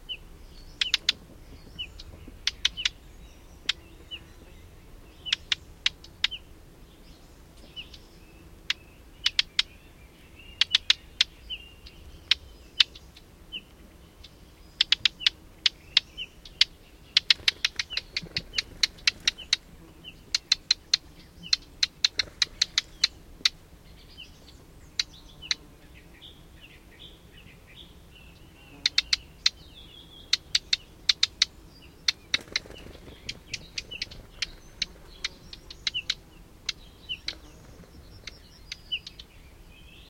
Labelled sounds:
Whinchat (Saxicola rubetra)
- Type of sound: alarm call